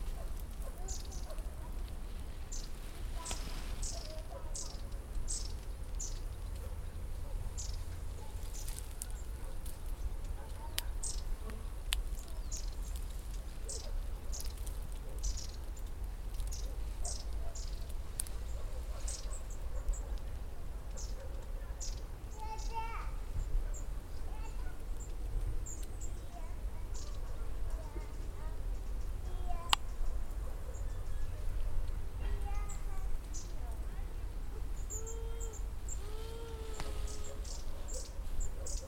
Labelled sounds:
Long-tailed Tit (Aegithalos caudatus)
- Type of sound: call
- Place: Verkių seniūnija (near Vilnius), Vilniaus miesto savivaldybė, Vilnius County, Lithuania
- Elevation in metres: 110
- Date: 2013-09-09 16:00
- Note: Some bits from the recording edited to shorten long spaces and very noisy parts. Recorded with DVR Olympus DN650